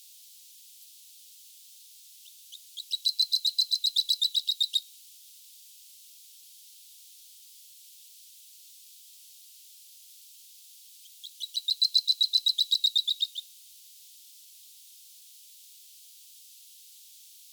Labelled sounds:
Scale-throated Earthcreeper (Upucerthia dumetaria)
- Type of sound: song